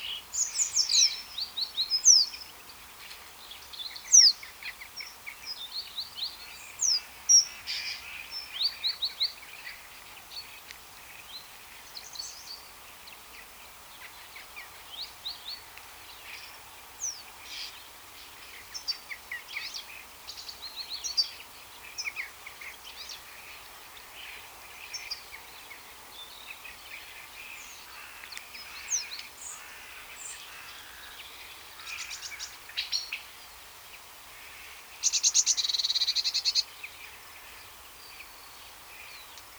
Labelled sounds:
Common Reed Bunting (Emberiza schoeniclus)
- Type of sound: flight call
- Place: Davron, Yvelines, Île-de-France, France
- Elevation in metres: 110
- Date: 2021-10-17 08:30